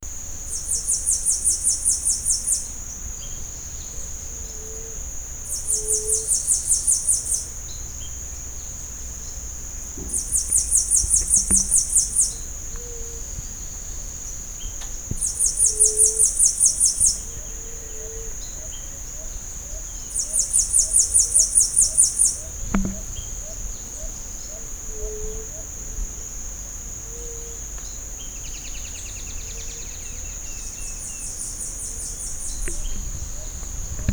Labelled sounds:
Bananaquit (Coereba flaveola)
- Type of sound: song
- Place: Torti, San Francisco Nature Reserve, Panama
- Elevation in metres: 320
- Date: 2017-02-09 07:05
- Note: Bird was at top of tree about 18 m tall. No modifications to recording